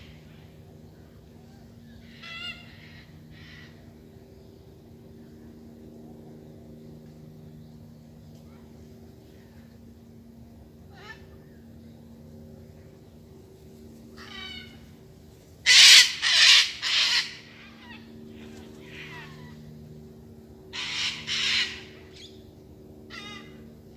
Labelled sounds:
Sulphur-crested Cockatoo (Cacatua galerita)
- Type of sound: call